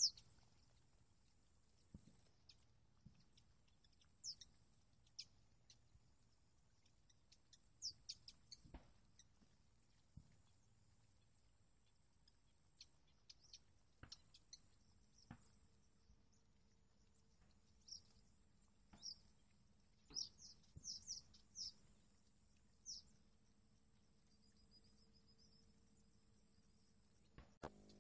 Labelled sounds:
Black-headed Weaver (Ploceus melanocephalus)